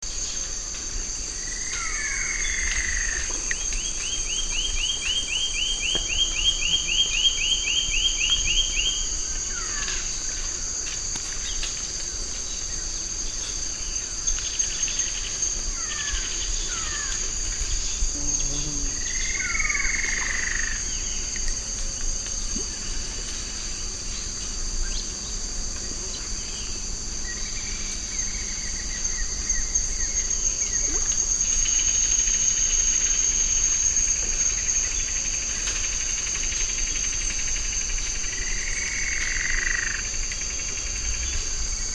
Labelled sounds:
Spot-backed Antwren (Herpsilochmus dorsimaculatus)
- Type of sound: Song
- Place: Anavilhanas, west of Manaus, Brazil
- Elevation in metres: 100
- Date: 2005-11-14 06:35
- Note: Recording from Anavilhanas, west of Manaus, Brazil Nov. 14. 2005; 06:35 am. Habitat: Transition between Varzea and Terra Firme rain forest. Three bouts after 0’01, 0’19 and 0’38: A rapid, short, and descending trill